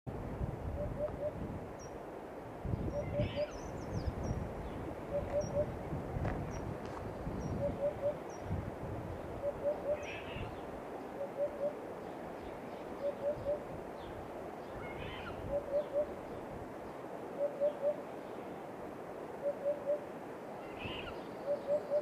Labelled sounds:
Eurasian Hoopoe (Upupa epops)
- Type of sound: song
- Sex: male
- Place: área recreativa del real de la jara, sevilla, andalucía, Spain
- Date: 2015-06-15
- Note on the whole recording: El lugar es una zona recreativa consistente en zona de merenderos y barbacoa y también senderos que atraviesan el ecosistema natural. Hay una charca serrana con carrizos y demás vegetación riparia, zonas adehesadas con grandes encinas y alcornoques, tierras de cultivo de anuales y algún arroyo, además de explotaciones porcinas